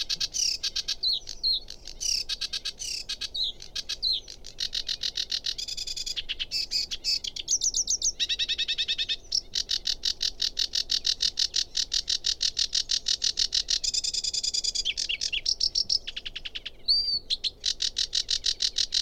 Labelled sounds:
Sedge Warbler (Acrocephalus schoenobaenus)
- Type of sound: song